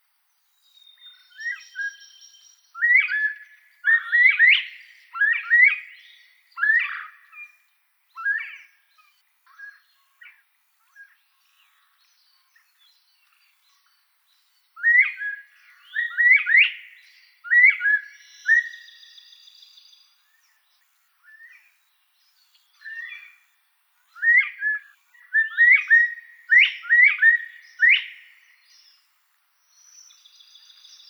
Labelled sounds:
Northern Bobwhite (Colinus virginianus)